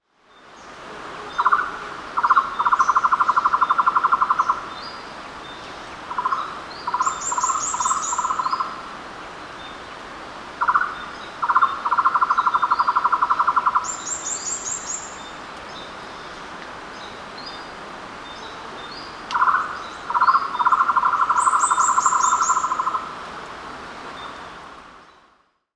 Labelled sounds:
Flame-fronted Barbet (Psilopogon armillaris)
- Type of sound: song
- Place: Gunung Halimun NP, West Java, Indonesia
- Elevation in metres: 1300
- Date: 2015-02-20 08:30